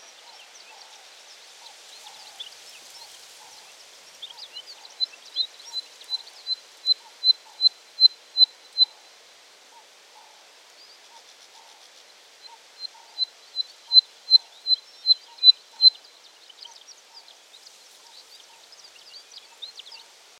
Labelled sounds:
Neddicky (Cisticola fulvicapilla)
- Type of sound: song